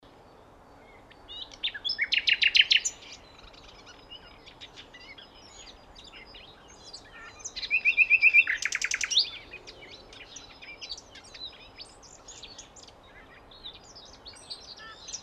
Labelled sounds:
Common Nightingale (Luscinia megarhynchos)
- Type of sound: song
- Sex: male
- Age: adult
- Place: Berlin, Spandau, Tiefenwerder Wiesen, Germany
- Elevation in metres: 30
- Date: 2022-04-29 14:06
- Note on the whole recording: Same shrubbery as in 2019 (XC478242)